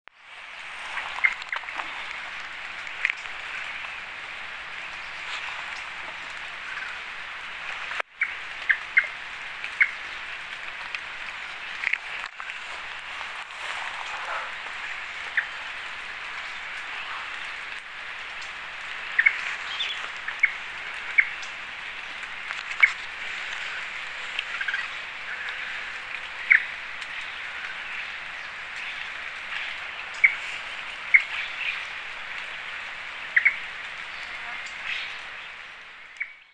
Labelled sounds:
Slaty-headed Tody-Flycatcher (Poecilotriccus sylvia)
- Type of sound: call
- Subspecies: superciliaris
- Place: Paso La Torre, Yumbo, Valle del Cauca, Colombia
- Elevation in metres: 950
- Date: 2020-11-27 06:30